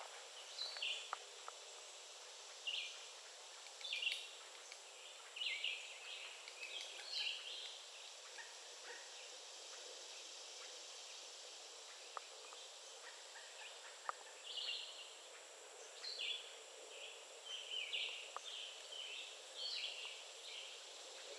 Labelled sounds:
Pileated Woodpecker (Dryocopus pileatus)
- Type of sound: call
- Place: Bernards, Somerset County, New Jersey, United States
- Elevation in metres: 70
- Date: 2022-07-29 09:00